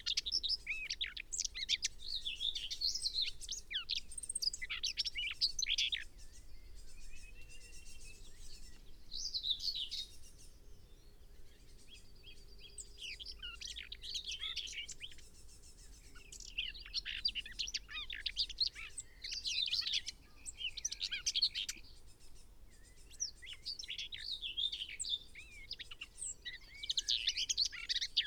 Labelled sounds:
Common Whitethroat (Curruca communis)
- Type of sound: song